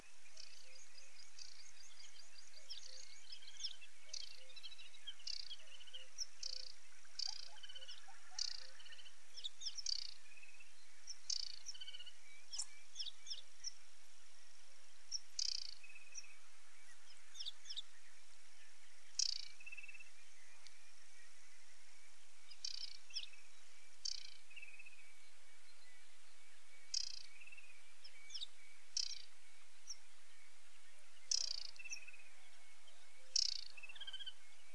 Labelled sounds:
Aquatic Warbler (Acrocephalus paludicola)
- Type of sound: song
- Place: Lawki Swamp, Biebrza NP, Gm. Trzcianne, moniecki, podlaskie, Poland
- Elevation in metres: 100
- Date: 2020-06-16 7:12